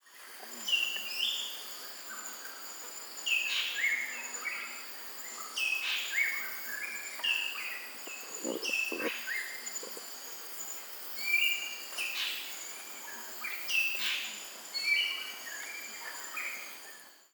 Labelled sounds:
Crow-billed Drongo (Dicrurus annectens)
- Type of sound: call, subsong
- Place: Pulau Ubin, Singapore
- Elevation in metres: 40
- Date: 2017-11-26 09:30